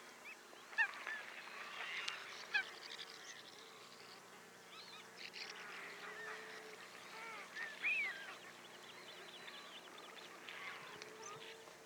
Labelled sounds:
Bar-tailed Godwit (Limosa lapponica)
- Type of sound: call